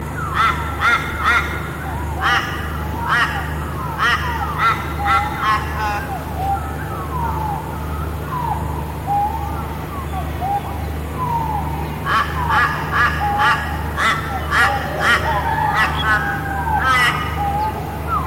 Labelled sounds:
Torresian Crow (Corvus orru)
- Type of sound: song
- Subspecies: orru
- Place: Tangguh, West Papua, Indonesia
- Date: 2002-03-31 06:55